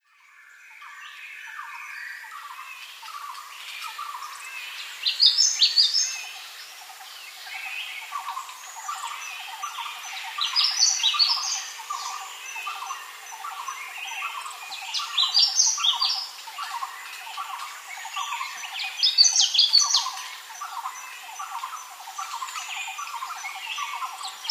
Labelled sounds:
Alström's Warbler (Phylloscopus soror)
- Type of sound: song
- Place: Tambon Hin Tung, Amphoe Mueang Nakhon Nayok, Chang Wat Nakhon Nayok, Thailand
- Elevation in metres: 750
- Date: 2019-03-21 09:00